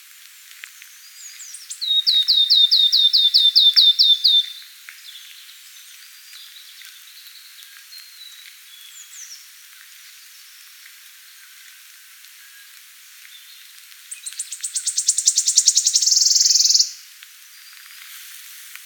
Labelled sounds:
Wood Warbler (Phylloscopus sibilatrix)
- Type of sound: call, song
- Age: adult
- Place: Wyre Forest, Worcestershire, England, United Kingdom
- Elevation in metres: 80
- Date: 2021-04-30 10:30